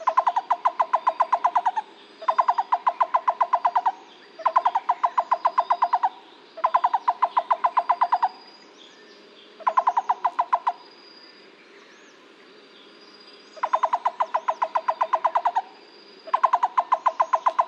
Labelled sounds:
Chinese Barbet (Psilopogon faber)
- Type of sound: song